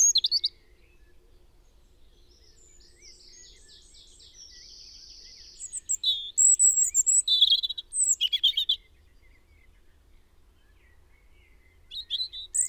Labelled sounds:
European Robin (Erithacus rubecula)
- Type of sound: song